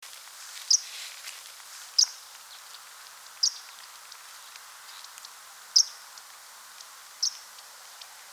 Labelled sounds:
Corn Bunting (Emberiza calandra)
- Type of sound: call
- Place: Nowogard, goleniowski, zachodniopomorskie, Poland
- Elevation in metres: 50
- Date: 2018-11-25 14:00